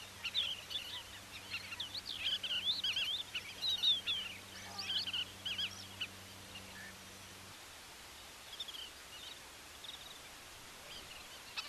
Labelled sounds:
Collared Pratincole (Glareola pratincola)